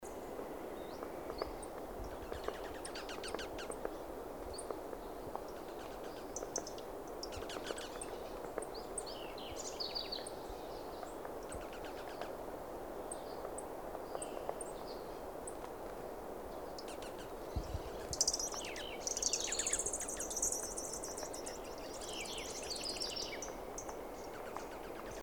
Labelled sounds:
Dark-eyed Junco (Junco hyemalis)
- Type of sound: call
- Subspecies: townsendi
- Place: Observatorio area, Sierra San Pedro Martir, Baja California, Mexico
- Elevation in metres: 2500
- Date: 2006-05-10